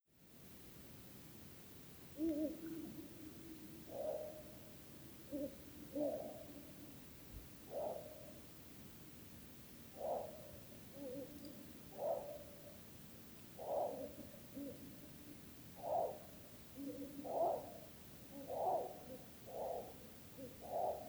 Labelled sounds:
Ural Owl (Strix uralensis)
- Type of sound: song
- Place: Umeå stad, Västerbottens län, Sweden
- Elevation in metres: 10
- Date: 2018-04-04 03:00